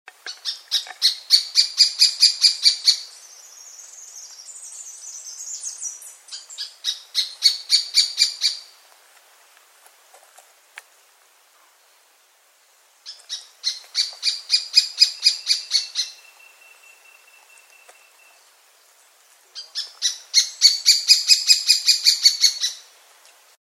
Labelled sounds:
Uniform Treehunter (Thripadectes ignobilis)
- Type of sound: song
- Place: Distrito Metropolitano de Quito, Pichincha, Mashpi Road, Ecuador
- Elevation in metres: 1700
- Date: 2012-12-29 13:00